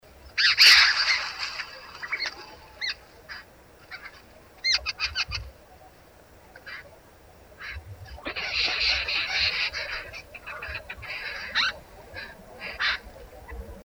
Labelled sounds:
Jungle Babbler (Argya striata)
- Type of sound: alarm call
- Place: Lanja, Ratnagiri, Maharashtra, India
- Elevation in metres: 140
- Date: 2004-12-11 16:30
- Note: I was recording call of Jungle Babbler single perched on bush top. There were around 40 plus flock members feeding on ground among leaf dry leafs. At the same time I was watching pair of Shikra in courtship. Both the male and female displaying their flight skill. Diving chasing. Male was likely to make kill in this pursuit, hence I focus my microphone on Babbler and keep my eye on movement of Shikra. As Shikra stooped and came down at certain height and towards the Babbler who was sentry, babbler gives this call and all the 40 plus dashed in thick bushes. Sound of their rush is also recorded